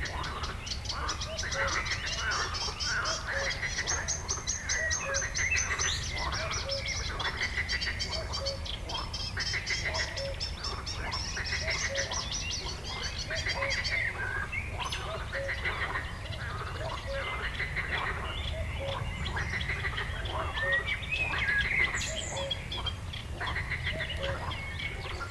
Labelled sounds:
Eurasian Reed Warbler (Acrocephalus scirpaceus)
- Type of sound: song